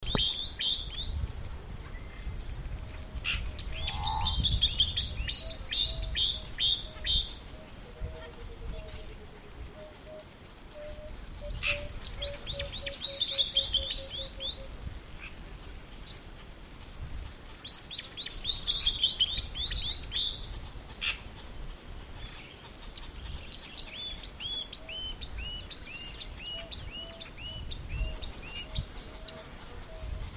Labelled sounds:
Red-faced Cisticola (Cisticola erythrops)
- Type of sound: song
- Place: Brindavan River Camp, Zambezi River, Zambia
- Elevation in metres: 360
- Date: 2012-12-30 08:00
- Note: Common